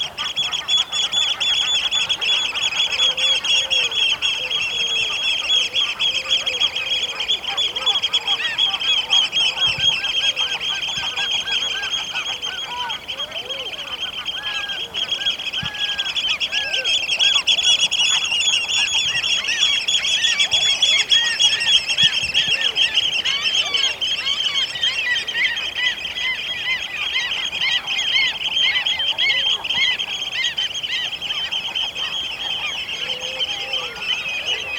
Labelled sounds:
Eurasian Oystercatcher (Haematopus ostralegus)
- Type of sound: display song